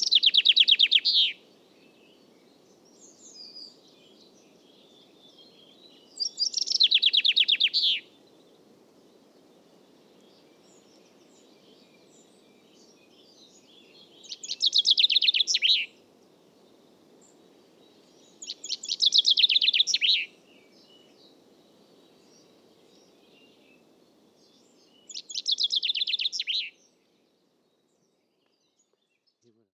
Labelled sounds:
Common Chaffinch (Fringilla coelebs)
- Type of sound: song